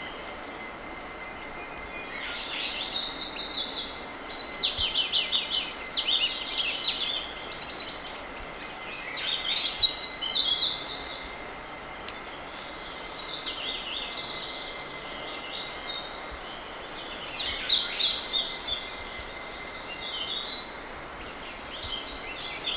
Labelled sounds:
Lompobattang Leaf Warbler (Phylloscopus sarasinorum)
- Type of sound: song